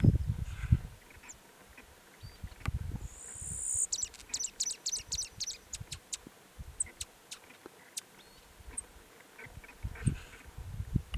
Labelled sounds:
Ash-breasted Sierra Finch (Geospizopsis plebejus)
- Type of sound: mimicry/imitation
- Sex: male
- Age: adult
- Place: Termas Villavicencio, Las Heras, Mendoza, Argentina
- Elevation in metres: 1700
- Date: 2021-02-22 12:00